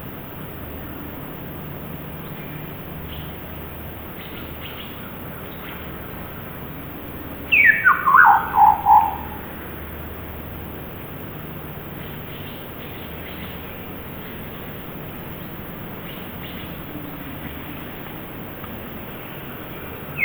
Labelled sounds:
Andaman Shama (Copsychus albiventris)
- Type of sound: song